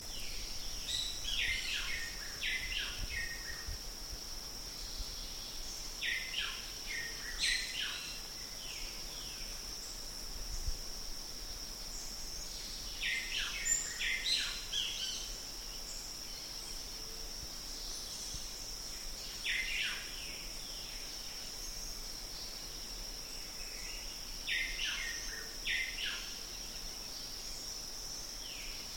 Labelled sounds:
Rosy Thrush-tanager (Rhodinocichla rosea)
- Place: Manaure, Cesar. Serranía Perija, Colombia
- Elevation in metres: 650
- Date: 2010-01-17 7:50